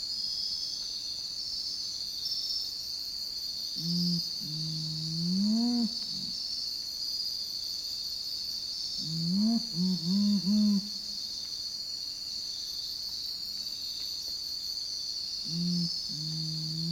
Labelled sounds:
Crestless Curassow (Mitu tomentosum)
- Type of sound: song